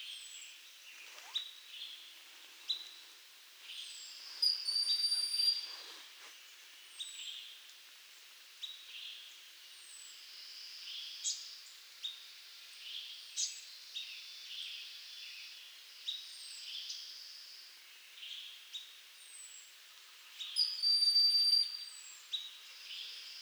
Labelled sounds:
Broad-winged Hawk (Buteo platypterus)
- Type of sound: call